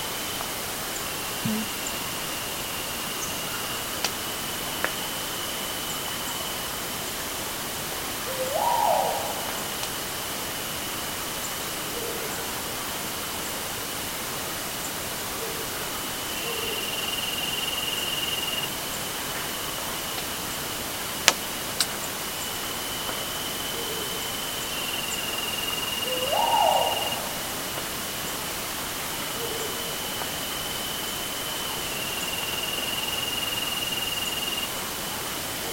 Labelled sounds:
African Wood Owl (Strix woodfordii)
- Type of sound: call